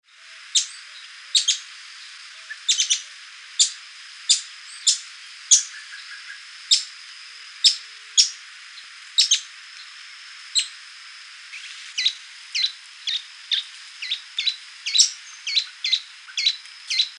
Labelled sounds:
Sooty-fronted Spinetail (Synallaxis frontalis)
- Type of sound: call
- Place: Laguna Ibera, Corrientes, Argentina
- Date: 1999-09-27